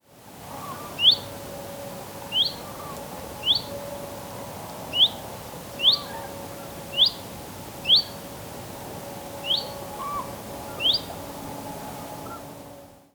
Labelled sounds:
Common Chiffchaff (Phylloscopus collybita)
- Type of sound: call
- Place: Hoya de Huesca/Plana de Uesca (near Alcalá de Gurrea), Huesca, Aragón, Spain
- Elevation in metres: 420
- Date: 2021-02-26 13:00
- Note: High-pass 300hz Noise-reduction -5db Normalized -6db